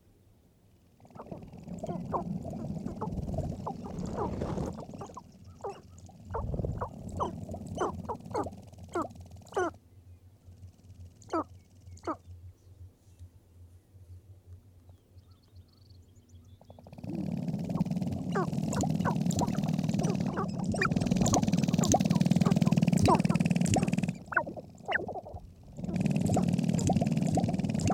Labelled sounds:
Sharp-tailed Grouse (Tympanuchus phasianellus)
- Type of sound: song